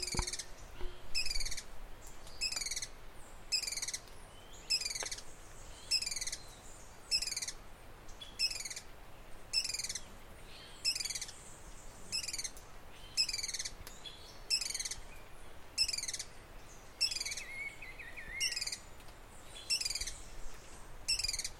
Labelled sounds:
Brazilian Ruby (Clytolaema rubricauda)
- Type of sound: song
- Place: Santa Clara, Bocaina de Minas, Minas Gerais, Brazil
- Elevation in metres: 1300
- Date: 2015-06-21 07:00